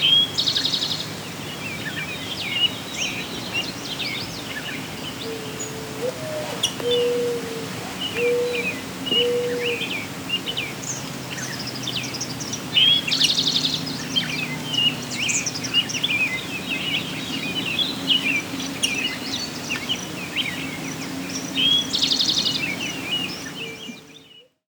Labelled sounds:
Eastern Towhee (Pipilo erythrophthalmus)
- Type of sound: song